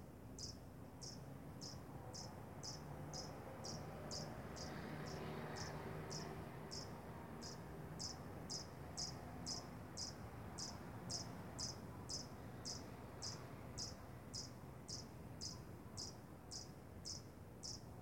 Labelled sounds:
Sparkling Violetear (Colibri coruscans)
- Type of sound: song